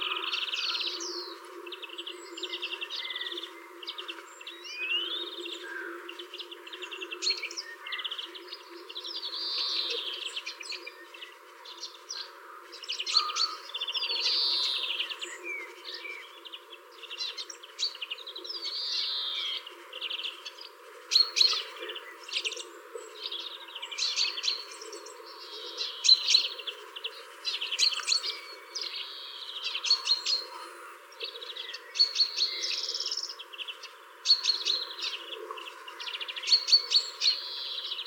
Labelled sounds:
European Greenfinch (Chloris chloris)